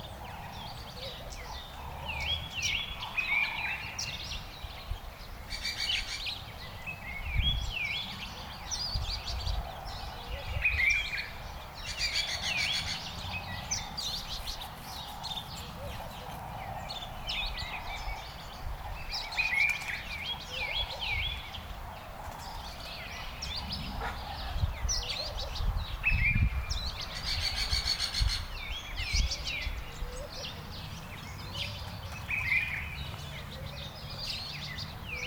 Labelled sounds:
Cardinal Woodpecker (Dendropicos fuscescens)
- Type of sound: call